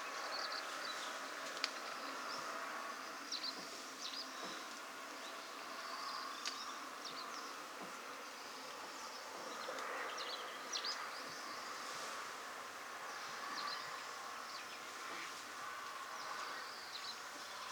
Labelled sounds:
White Wagtail (Motacilla alba)